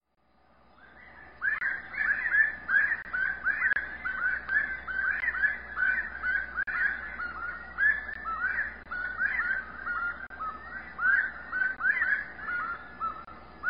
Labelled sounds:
Slaty-breasted Wood Rail (Aramides saracura)
- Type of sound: call
- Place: Morretes, Paraná, Brazil
- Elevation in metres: 40
- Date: 2015-07-01 17:45